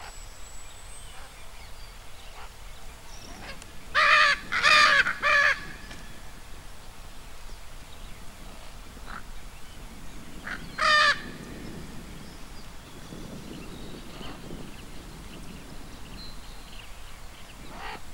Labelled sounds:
Lear's Macaw (Anodorhynchus leari)
- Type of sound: call
- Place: West of Jeremoabo, Bahia, Brazil
- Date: 2004-01-25 08:30
- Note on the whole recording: ID certainty 100%. (Archiv. tape 301 side A track 46 seq. A)